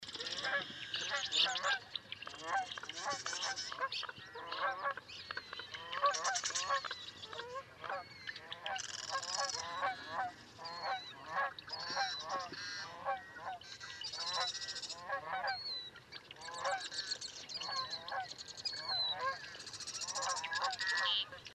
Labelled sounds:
Canada Goose (Branta canadensis)
- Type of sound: flight call
- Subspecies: moffitti
- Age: adult
- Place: Bear River Migratory Bird Refuge, Box Elder County, UT, United States
- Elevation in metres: 1300
- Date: 2018-06-15 05:50